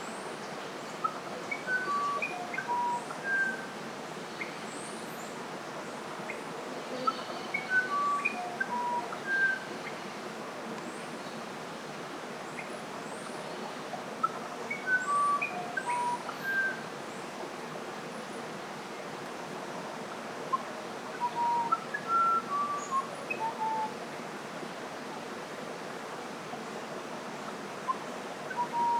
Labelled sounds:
Musician Wren (Cyphorhinus arada)
- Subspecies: modulator
- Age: adult
- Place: Waqanki Lodge, Peru
- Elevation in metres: 1000
- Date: 2022-11-13 07:15